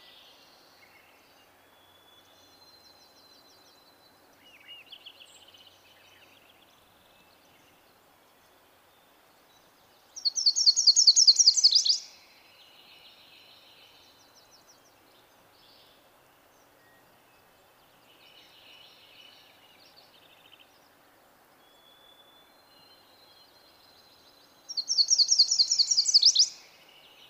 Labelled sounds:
Myrtle Warbler (Setophaga coronata)
- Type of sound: song